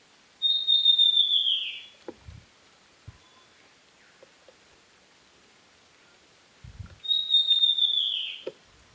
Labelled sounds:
Southern Chestnut-tailed Antbird (Sciaphylax hemimelaena)
- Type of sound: song
- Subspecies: pallens
- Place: Sinop, Cascalheiras - Mato Grosso, Brazil
- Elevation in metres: 340
- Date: 2022-09-22 8:33